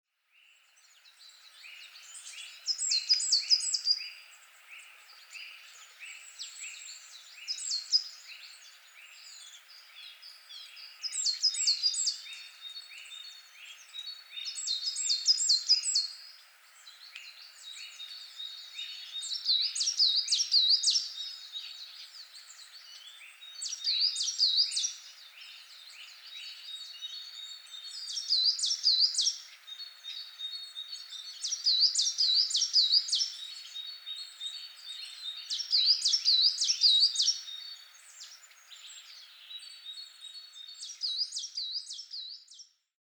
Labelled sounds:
Coal Tit (Periparus ater)
- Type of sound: song
- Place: Gmina Iłowo-Osada (near Iłowo-Osada), Działdowo County, Warmian-Masurian Voivodeship, Poland
- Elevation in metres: 140
- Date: 2014-02-22 11:30